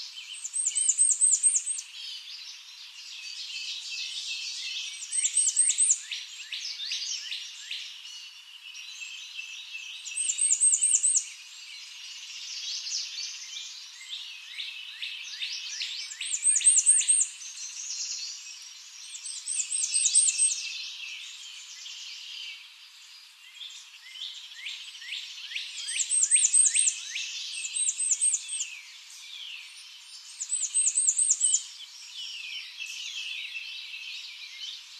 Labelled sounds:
Cape May Warbler (Setophaga tigrina)
- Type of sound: song